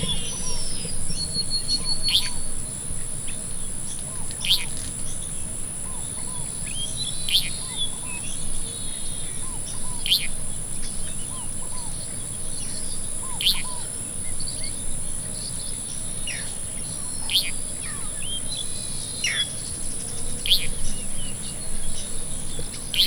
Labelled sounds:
Pied Water Tyrant (Fluvicola pica)
- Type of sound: call, song
- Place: Respaldo Caimanera, Sucre, Colombia
- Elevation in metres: 10
- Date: 2023-08-02 07:25